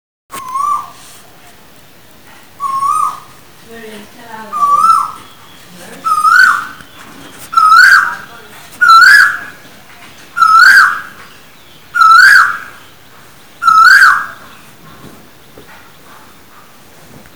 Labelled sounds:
Asian Koel (Eudynamys scolopaceus)
- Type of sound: song
- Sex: male
- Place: Mangaldoi, Darrang, Assam, India
- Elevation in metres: 60
- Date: 2019-03-11 03:00
- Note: Male Asiatic koel is a spring visitor. Feed on fruits. Call is different from song